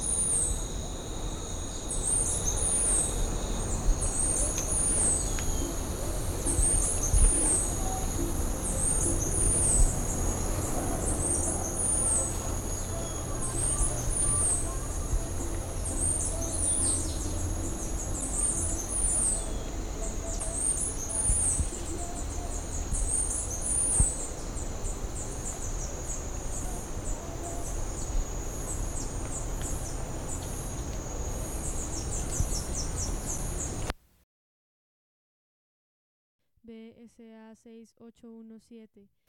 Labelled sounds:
Black-headed Brushfinch (Arremon atricapillus)